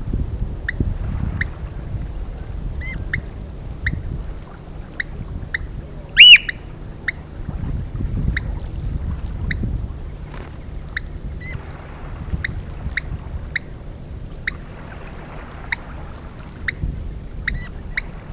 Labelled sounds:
Eurasian Oystercatcher (Haematopus ostralegus)
- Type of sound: call